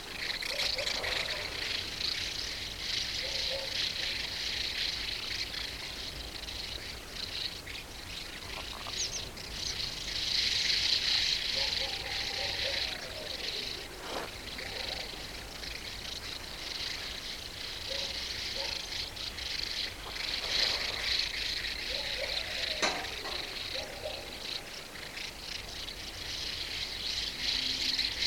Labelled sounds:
Siberian House Martin (Delichon lagopodum)